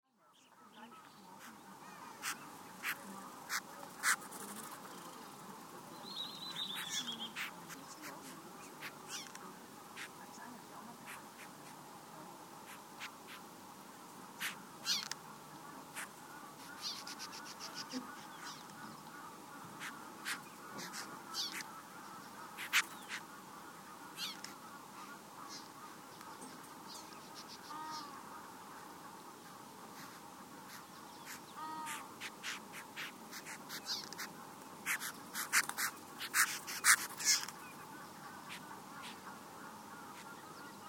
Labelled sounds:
Grey-rumped Swallow (Pseudhirundo griseopyga)
- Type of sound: alarm call, flight call
- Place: Mjejane Private Game Reserve, Hectorspruit, Mpumalanga, South Africa
- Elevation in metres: 220
- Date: 2016-06-16 09:00
- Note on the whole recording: A small party (4 birds) fluttering around the entrance to their nest tunnels, on a flat sandy clearing on the edge of riverine woodland. I placed the recorder near the active tunnel and stood 30 m back - these are (alarm) responses to the silver recorder, as well as more relaxed song-elements and presumably some contact calls etc. A fluttering noise can be heard as the birds enter and exit the tunnel around 01:00